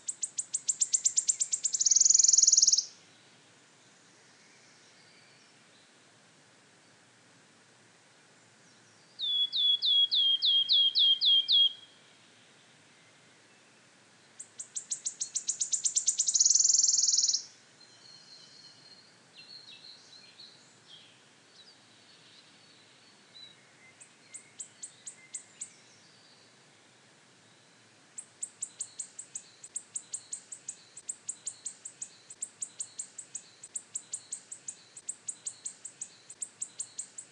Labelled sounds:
Wood Warbler (Phylloscopus sibilatrix)
- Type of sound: song